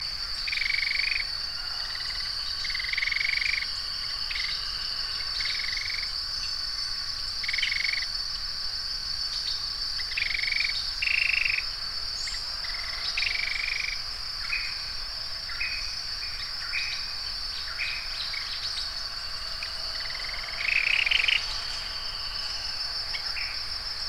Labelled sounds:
Yellow Tyrannulet (Capsiempis flaveola)
- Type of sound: call
- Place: Angra dos Reis, Rio de Janeiro, Brazil
- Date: 2004-07-25 16:30
- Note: ID certainty 100%. (Archiv. tape 324 side A track 44 seq. A)